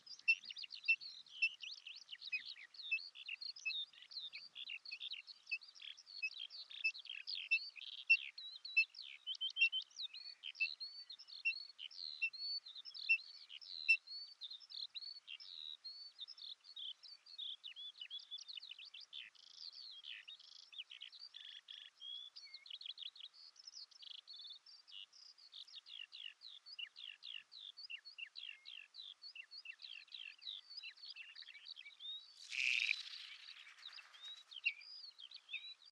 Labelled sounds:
Eurasian Dotterel (Charadrius morinellus)